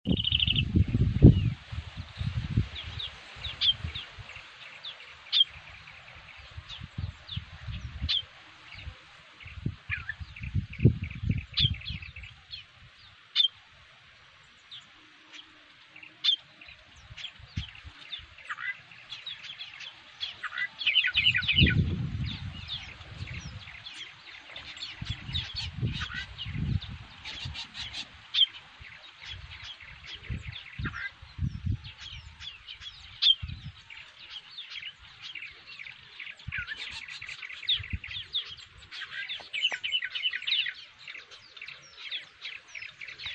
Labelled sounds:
Little Rush Warbler (Bradypterus baboecala)
- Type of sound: call, song
- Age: adult
- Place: Mandegee farm, oloitoktok, Kenya
- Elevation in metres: 1500
- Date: 2021-01-24 10:27
- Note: two other individuals heard responding with a different song in reeds